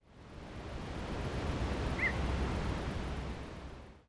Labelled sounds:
Little Bittern (Ixobrychus minutus)
- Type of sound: call, flight call
- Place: Gmina Białośliwie (near Dębówko Nowe), Powiat pilski, wielkopolskie, Poland
- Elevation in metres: 90
- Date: 2019-08-21 20:01
- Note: The edge of the Noteć river valley, low pass filter 4000 Hz 12 dB, ZOOM H1